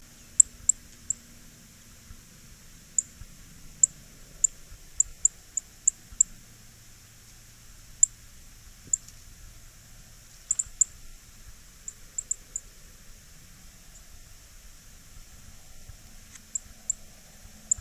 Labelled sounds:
Sagebrush Sparrow (Artemisiospiza nevadensis)
- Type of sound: call
- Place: Tacna area, AZ, United States
- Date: 2007-02-15 09:40
- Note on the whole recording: ID certainty 90%. Either this taxon or Artemisiospiza belli, which may reach this far in winter. (Archiv. tape 500 side A track 120 seq. A)